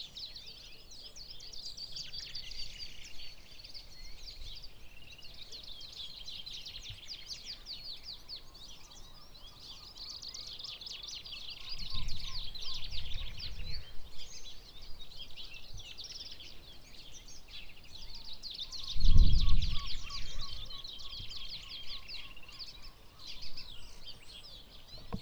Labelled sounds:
Atlantic Canary (Serinus canaria)
- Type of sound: song